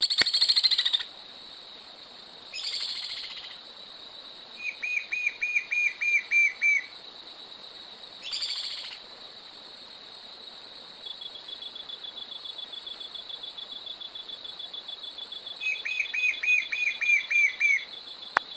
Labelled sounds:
White-shouldered Fire-eye (Pyriglena leucoptera)
- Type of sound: call, song
- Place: Faz. Sto Antônio, Petrópolis, RJ, Brazil
- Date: 2007-06-07 09:15